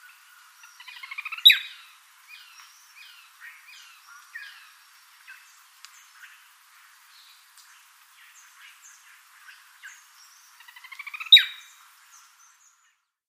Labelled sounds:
Greyish Mourner (Rhytipterna simplex)
- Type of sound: song
- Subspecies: simplex
- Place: Reserva Ecológica de Guapi Açu (REGUA), RJ, Brazil
- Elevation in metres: 30
- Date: 2015-08-22 10:00